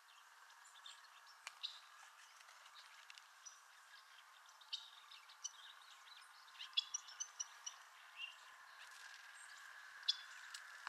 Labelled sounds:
Dickcissel (Spiza americana)
- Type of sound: call